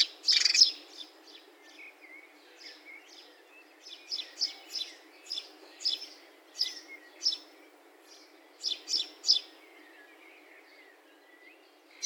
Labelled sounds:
House Sparrow (Passer domesticus)